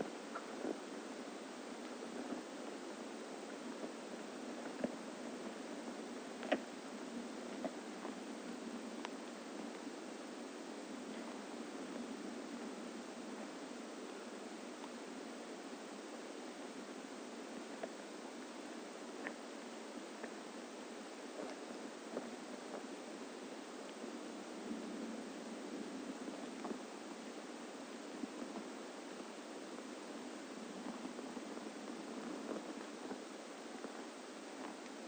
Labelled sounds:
Tawny Owl (Strix aluco)
- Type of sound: call